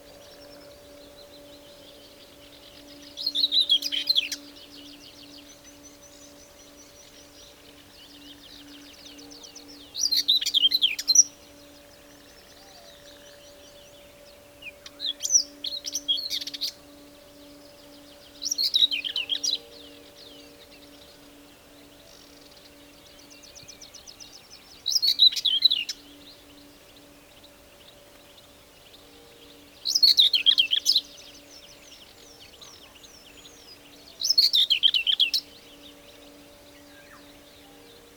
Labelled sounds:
Common Whitethroat (Curruca communis)
- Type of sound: song